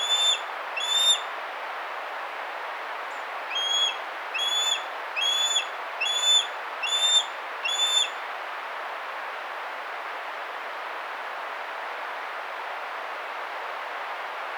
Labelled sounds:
Harris's Hawk (Parabuteo unicinctus)